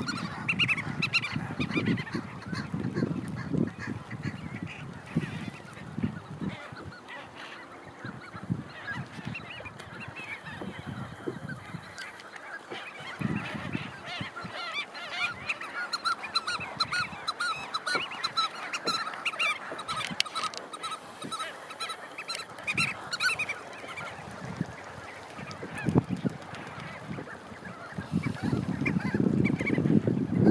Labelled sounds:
Fluttering Shearwater (Puffinus gavia)
- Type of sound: call